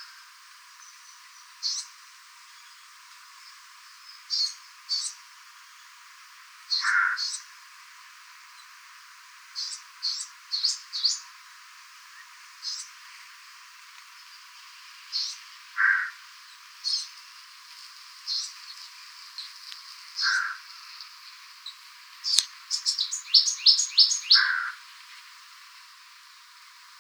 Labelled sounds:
Purple Sunbird (Cinnyris asiaticus)